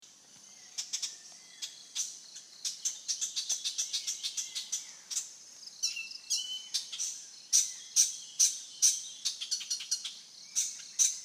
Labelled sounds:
Ochraceous Bulbul (Alophoixus ochraceus)
- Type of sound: alarm call, call
- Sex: female, male
- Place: Sri Phang Nga National Park, Khura Buri, Chang Wat Phang-nga, Thailand
- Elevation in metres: 70
- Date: 2016-04-12 06:30
- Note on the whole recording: This was a pair of birds about 10' away seemingly alarmed by my presence